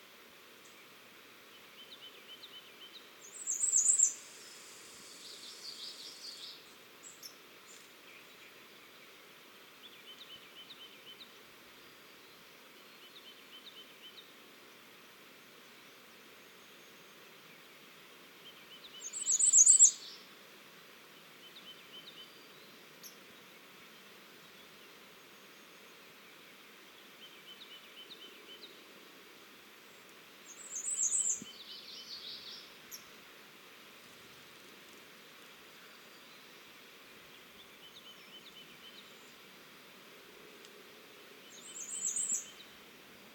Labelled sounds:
Bay-breasted Warbler (Setophaga castanea)
- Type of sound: song